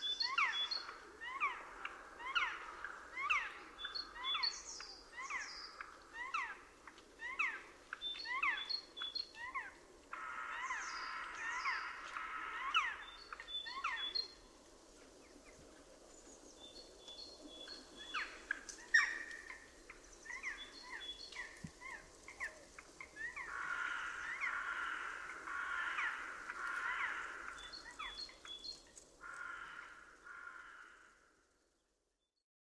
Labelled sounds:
Black Woodpecker (Dryocopus martius)
- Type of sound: call